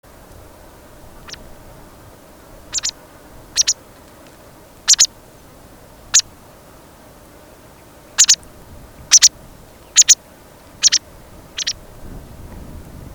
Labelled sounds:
White Wagtail (Motacilla alba)
- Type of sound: call
- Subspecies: lugens
- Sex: male
- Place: Khasanskiy rayon, Primorskiy kray, Russian Federation
- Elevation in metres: 130
- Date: 2015-05-07 06:30